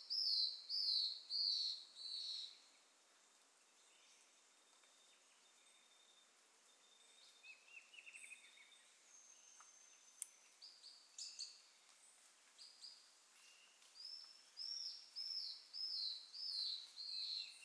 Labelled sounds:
Scaled Antbird (Drymophila squamata)
- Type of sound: song